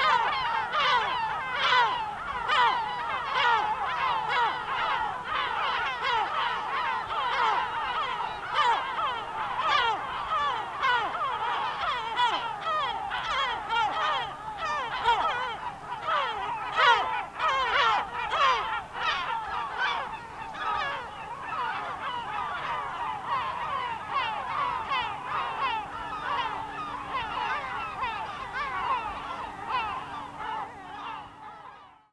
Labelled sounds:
Yellow-legged Gull (Larus michahellis)